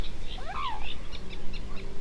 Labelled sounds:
Mute Swan (Cygnus olor)
- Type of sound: call
- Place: Hensies, Hainaut, Wallonie, Belgium
- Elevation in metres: 20
- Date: 2020-05-26 16:30